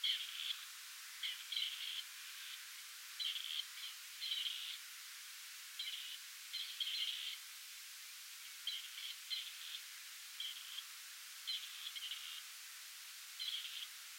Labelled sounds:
Grey Partridge (Perdix perdix)